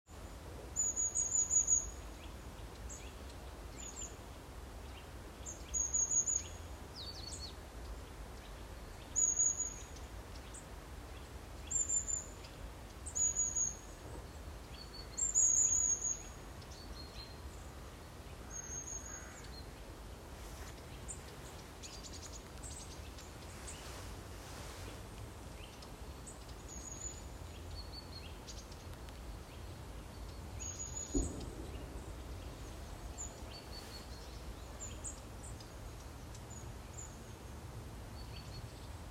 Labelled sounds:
Long-tailed Tit (Aegithalos caudatus)
- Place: Englischer Garten Landsberg am Lech (near Landsberg am Lech), Oberbayern, Bayern, Germany
- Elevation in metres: 600
- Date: 2022-11-26 11:30
- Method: in the hand